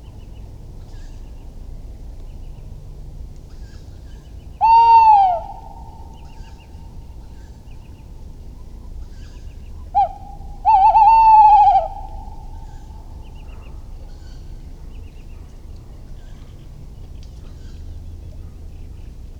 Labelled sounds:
Tawny Owl (Strix aluco)